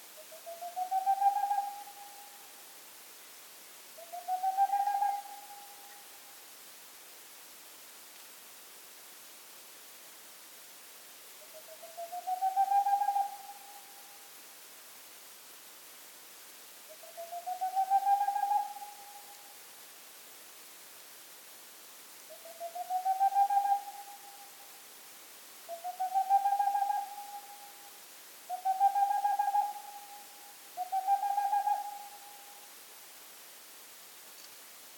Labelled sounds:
Boreal Owl (Aegolius funereus)
- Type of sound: song